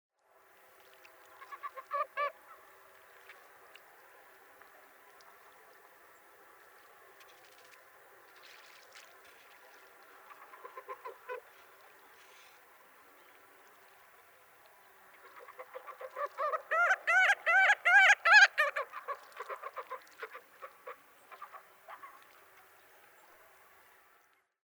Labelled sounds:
Marbled Godwit (Limosa fedoa)
- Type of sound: call
- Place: Fiesta Island, San Diego, California, United States
- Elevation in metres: 0
- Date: 2012-11-25 09:45